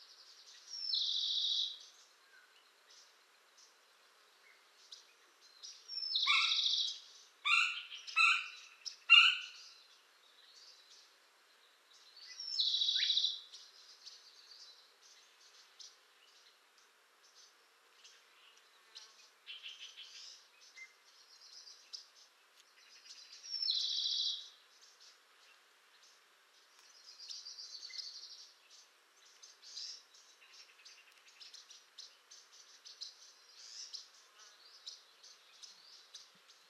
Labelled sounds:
Gila Woodpecker (Melanerpes uropygialis)
- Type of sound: call